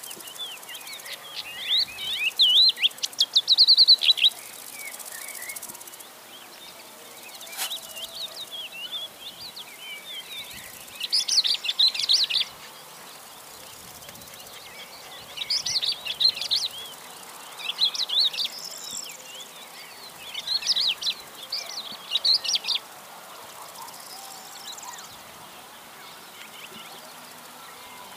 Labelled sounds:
Thekla's Lark (Galerida theklae)
- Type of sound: song